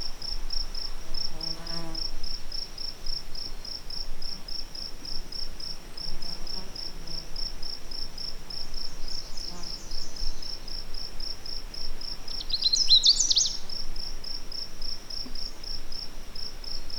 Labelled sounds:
Canada Warbler (Cardellina canadensis)
- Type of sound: song